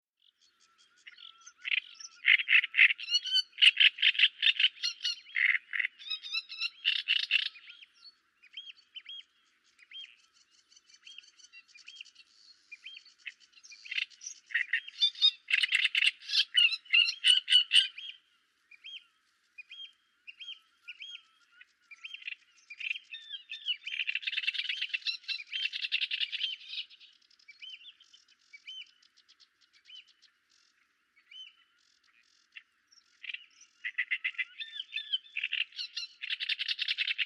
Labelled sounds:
Great Reed Warbler (Acrocephalus arundinaceus)
- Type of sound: song
- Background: Kleine Karekiet)
- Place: Oud-Alblas, Zuid-Holland, Netherlands
- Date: 2008-05-10 10:00